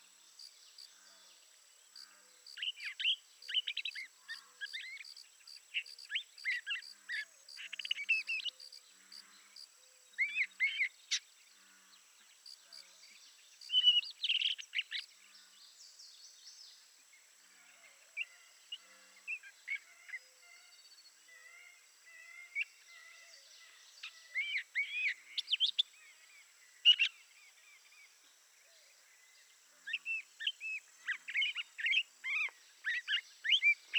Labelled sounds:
Crissal Thrasher (Toxostoma crissale)